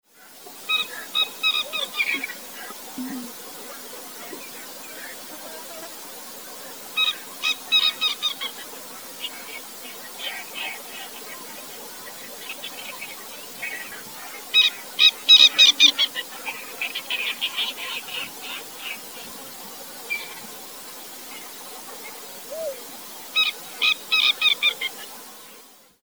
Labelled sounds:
Coqui Francolin (Campocolinus coqui)
- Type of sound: song
- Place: Vaalkop Dam, Bird Sanctuary section, North West, South Africa
- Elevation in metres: 1000
- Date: 2015-12-23 08:00
- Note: A very distant, unseen bird. Call was very soft, so boosted significantly in editing software